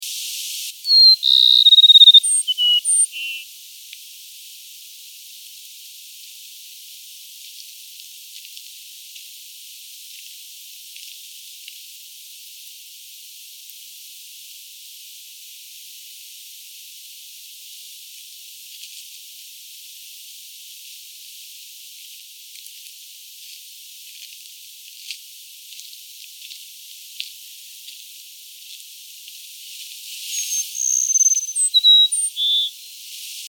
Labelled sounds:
Cassin's Sparrow (Peucaea cassinii)
- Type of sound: song
- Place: Pecos, Reeves County, Texas, United States
- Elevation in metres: 800
- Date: 2018-05-05 10:29
- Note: 2750 Hz highpass filter and volume maximized